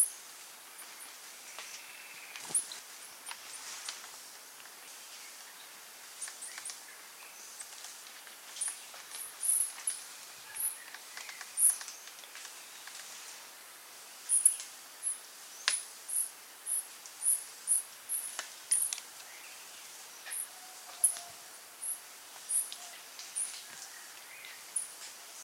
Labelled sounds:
Pectoral Sparrow (Arremon taciturnus)